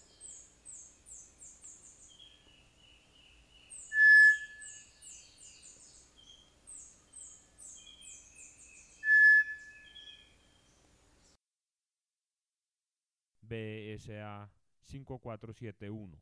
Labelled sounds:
Cinereous Tinamou (Crypturellus cinereus)
- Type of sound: song